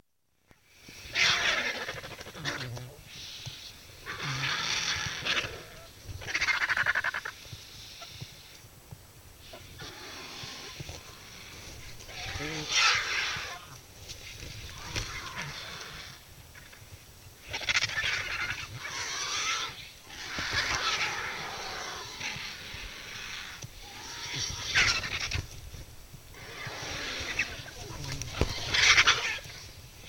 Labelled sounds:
Griffon Vulture (Gyps fulvus)
- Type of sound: call
- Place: Pallars Jussà (near La Torre de Cabdella), Lleida, Catalunya, Spain
- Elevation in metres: 1500
- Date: 2016-10-10 10:00
- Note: Group eating. Sound recorded with a trail camera